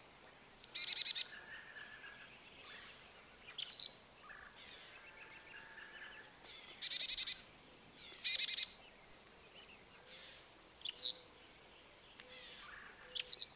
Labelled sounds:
Carolina Chickadee (Poecile carolinensis)